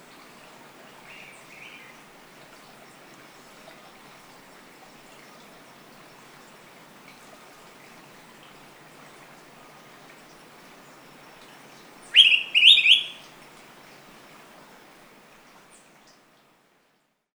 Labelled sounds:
Araripe Manakin (Antilophia bokermanni)
- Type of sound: canto e chamado